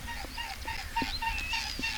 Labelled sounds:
Mute Swan (Cygnus olor)
- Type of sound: wing sound
- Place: Nordfriesland (near Tönning), Schleswig-Holstein, Germany
- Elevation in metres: 0
- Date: 2018-07-12 16:00